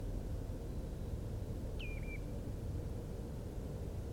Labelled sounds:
Common Redshank (Tringa totanus)
- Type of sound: nocturnal flight call
- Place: Ferrol (cerca de Narón), A Coruña, Galicia, Spain
- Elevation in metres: 10
- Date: 2021-08-15 04:00